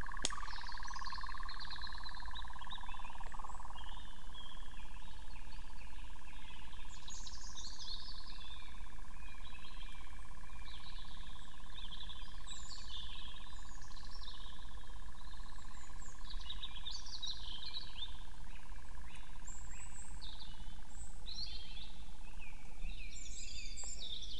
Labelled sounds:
European Nightjar (Caprimulgus europaeus)